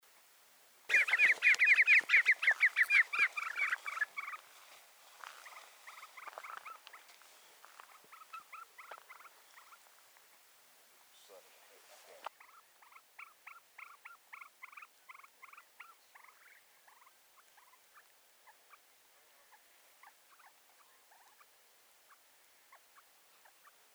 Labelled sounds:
Rufous-bellied Seedsnipe (Attagis gayi)
- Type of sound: call
- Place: La Cumbre, near La Paz, La Paz, Bolivia
- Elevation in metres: 4600
- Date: 2013-09-21 06:30
- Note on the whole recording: Interaction between two pairs in high elevation bog and scree. When the on-mic pair stopped vocalizing loudly, I approached, to which they gave quiet alarm calls, then burst into louder vocalizations again, and walked over hill out of view